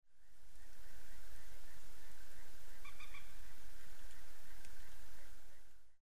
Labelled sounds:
Common Moorhen (Gallinula chloropus)
- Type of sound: call
- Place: Laskowiec, Podlaskie Voivodeship, Poland
- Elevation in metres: 100
- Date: 2022-04-23 22:30